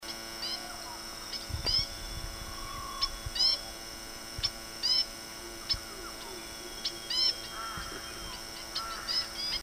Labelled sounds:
Streak-headed Mannikin (Mayrimunia tristissima)
- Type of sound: call
- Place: Brown River area, near Port Moresby, Papua New Guinea
- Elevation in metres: 30
- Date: 2009-07-02 08:00